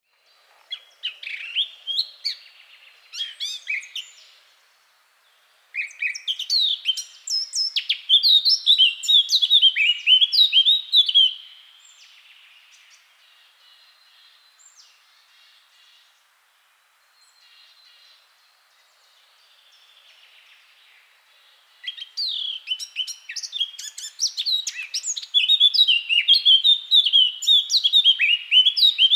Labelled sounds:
Eurasian Blackcap (Sylvia atricapilla)
- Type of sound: song
- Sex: male
- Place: Gmina Iłowo-Osada (near Iłowo-Osada), Działdowo County, Warmian-Masurian Voivodeship, Poland
- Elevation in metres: 150
- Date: 2014-04-22 10:00